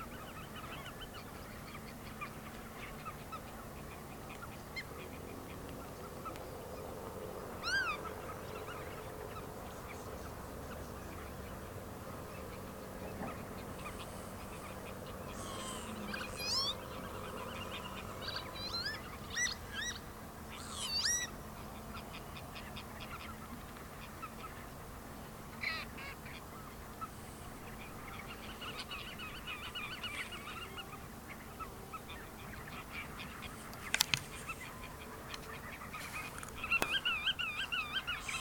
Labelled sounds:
Black-tailed Godwit (Limosa limosa)
- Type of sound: call